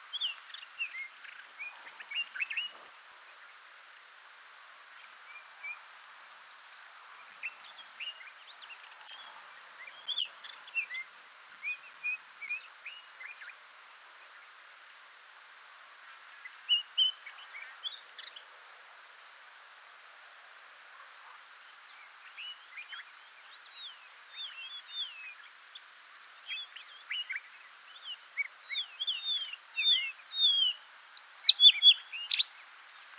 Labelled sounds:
Kalahari Scrub Robin (Cercotrichas paena)
- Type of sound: song